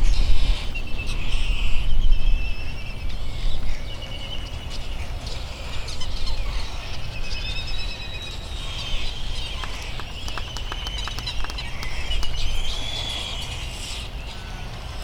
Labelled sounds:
Laysan Albatross (Phoebastria immutabilis)